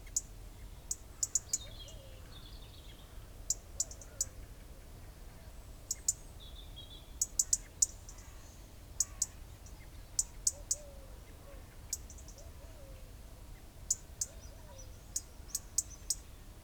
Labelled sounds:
European Robin (Erithacus rubecula)
- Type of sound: call